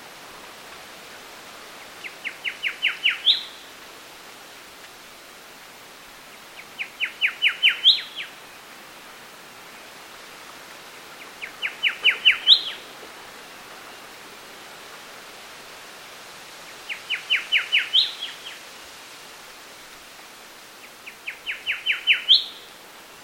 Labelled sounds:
Sulphur-vented Whistler (Pachycephala sulfuriventer)
- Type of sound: song